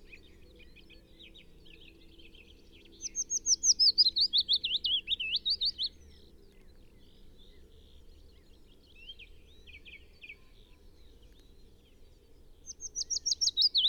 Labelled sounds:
Willow Warbler (Phylloscopus trochilus)
- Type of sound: song